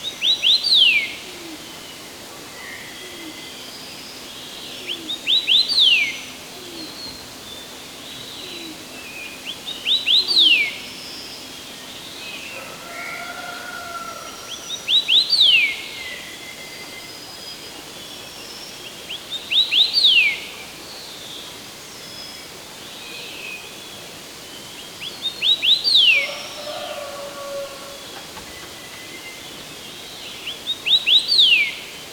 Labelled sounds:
White-eared Sibia (Heterophasia auricularis)
- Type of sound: song